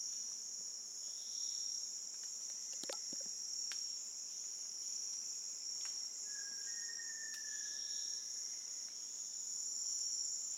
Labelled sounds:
Golden-sided Euphonia (Euphonia cayennensis)
- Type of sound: call
- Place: Cabo Frio, Amazonas, Brazil
- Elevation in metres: 140
- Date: 2018-06-29 08:29